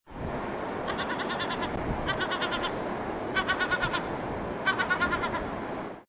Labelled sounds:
Yellow-legged Gull (Larus michahellis)
- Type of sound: song
- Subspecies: atlantis
- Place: Montaña Clara, Lanzarote, Las Palmas, Canary Islands, Spain
- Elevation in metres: 200
- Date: 2020-02-14 05:00